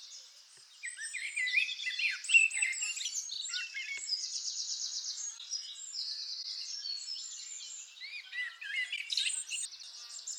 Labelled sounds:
Common Blackbird (Turdus merula)
- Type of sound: song